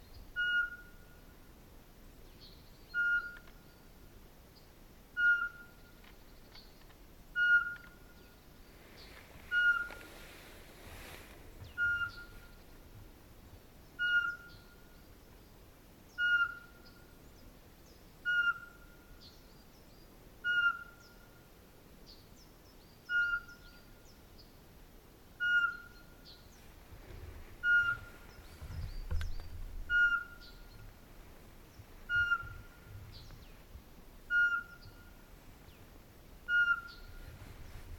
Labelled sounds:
Eurasian Pygmy Owl (Glaucidium passerinum)